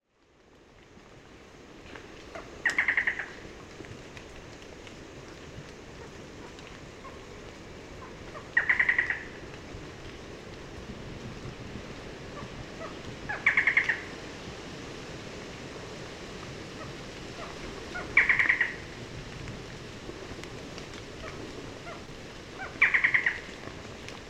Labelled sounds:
Barred Forest Falcon (Micrastur ruficollis)
- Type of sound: call
- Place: Intervales State Park. Carmo road, Brazil
- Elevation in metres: 900
- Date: 2024-03-23 06:00